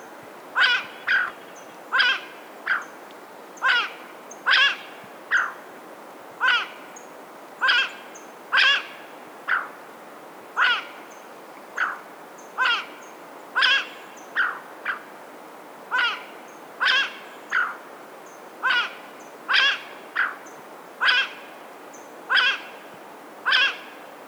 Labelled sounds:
Verreaux's Monal-Partridge (Tetraophasis obscurus)
- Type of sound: song